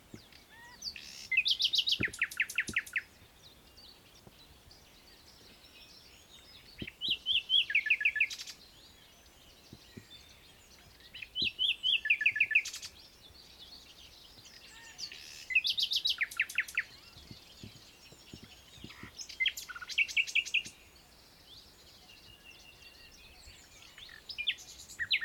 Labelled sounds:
Common Nightingale (Luscinia megarhynchos)
- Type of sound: song
- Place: Arrondissement d'Amiens (near Daours), Somme, Hauts-de-France, France
- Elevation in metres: 30
- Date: 2022-05-30 11:34